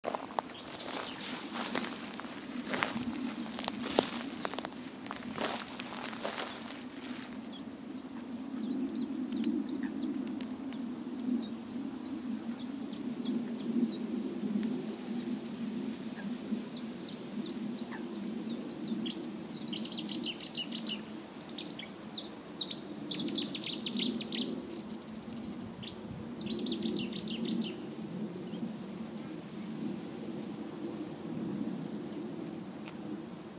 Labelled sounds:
Common Chiffchaff (Phylloscopus collybita)
- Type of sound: song
- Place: near Mirador de Cal Malet, Delta del Llobregat, Barcelona, Catalunya, Spain
- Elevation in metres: 0
- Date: 2016-02-25 11:00